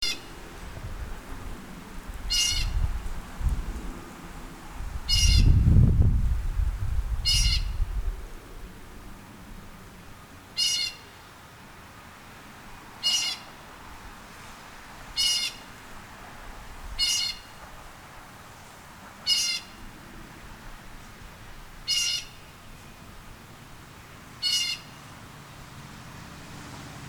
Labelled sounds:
Blue Jay (Cyanocitta cristata)
- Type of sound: call
- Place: Sugar Land, Fort Bend County, Texas, United States
- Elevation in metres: 20
- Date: 2015-03-25 17:11